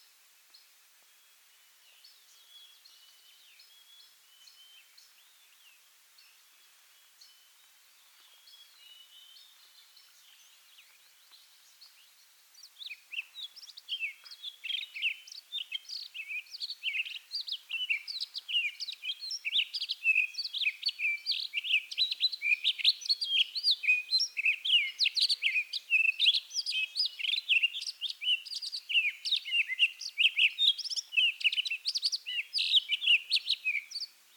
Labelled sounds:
Townsend's Solitaire (Myadestes townsendi)
- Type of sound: song